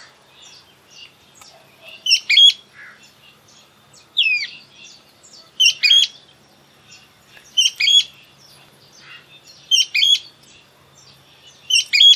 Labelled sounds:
Sooty-fronted Spinetail (Synallaxis frontalis)